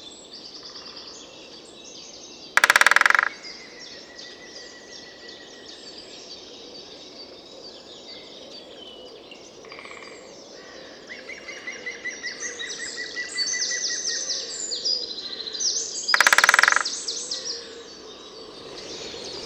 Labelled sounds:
Great Spotted Woodpecker (Dendrocopos major)
- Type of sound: drumming